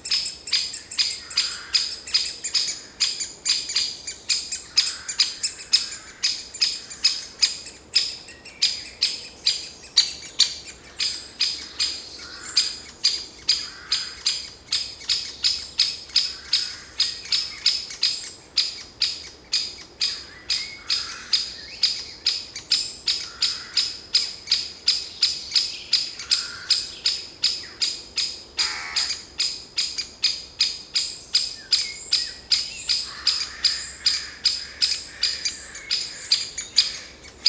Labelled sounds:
Great Spotted Woodpecker (Dendrocopos major)